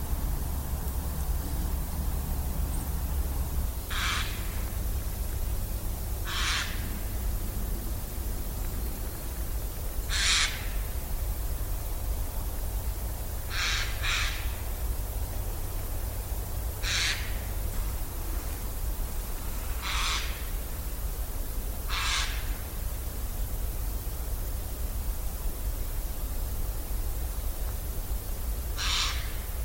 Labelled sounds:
Eurasian Jay (Garrulus glandarius)